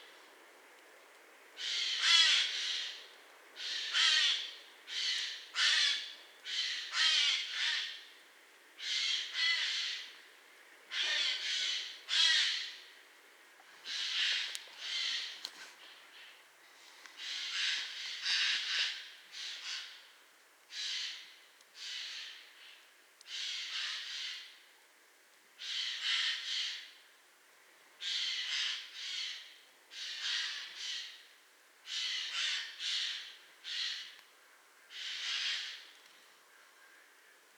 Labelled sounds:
Eurasian Jay (Garrulus glandarius)